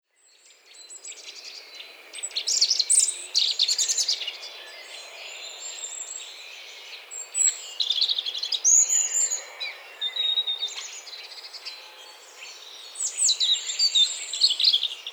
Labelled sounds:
European Robin (Erithacus rubecula)
- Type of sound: song
- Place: Naturpark Stromberg-Heuchelberg, Baden-Württemberg, Germany
- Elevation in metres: 340
- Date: 2015-03-18